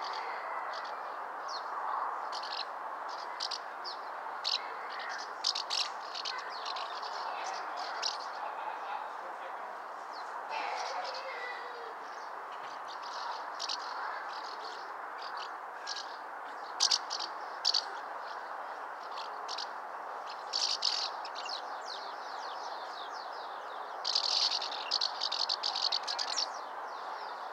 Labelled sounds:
Common House Martin (Delichon urbicum)
- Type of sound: flight call